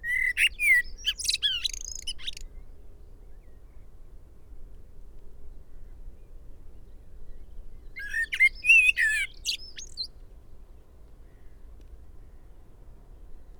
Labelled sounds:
Common Blackbird (Turdus merula)
- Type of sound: song